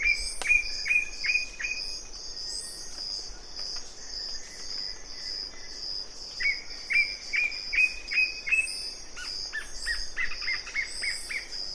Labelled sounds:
Black Antbird (Cercomacroides serva)
- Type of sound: song